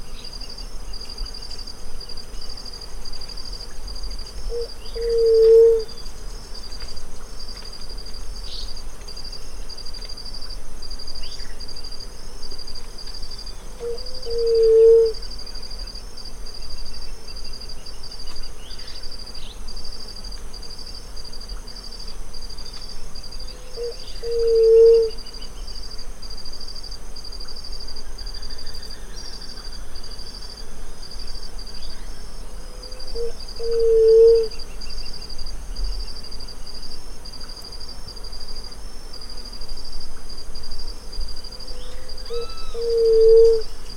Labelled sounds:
White-tipped Dove (Leptotila verreauxi)
- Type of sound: song